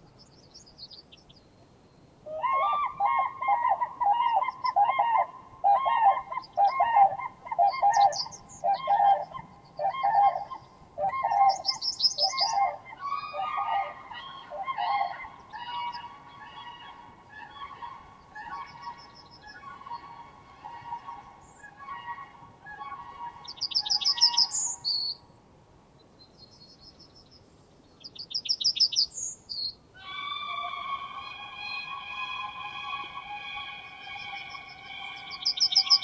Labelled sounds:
Yellowhammer (Emberiza citrinella)
- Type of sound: song